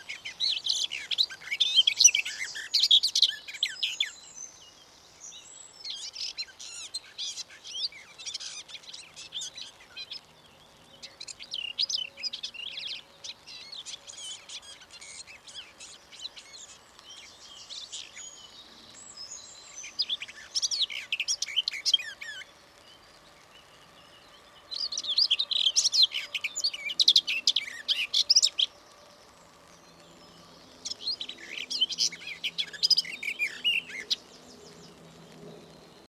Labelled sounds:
Garden Warbler (Sylvia borin)
- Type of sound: Song and subsong